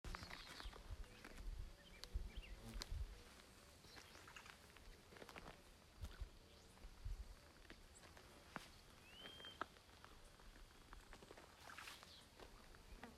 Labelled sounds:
Black-billed Cuckoo (Coccyzus erythropthalmus)
- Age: adult
- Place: Chanduy (near Buenos Aires), Santa Elena, Santa Elena, Ecuador
- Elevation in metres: 170
- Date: 2021-04-16 09:00
- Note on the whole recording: Habitat: dry forest, dominated by small trees and shrubs with very dense foliage. Behavior: came attracted by playback, it just remained seating very quiet in the middle of lot of vegetation vocalizing constantly. Plumage: thin eye ring with orange color, you could still see some yellow dots between the orange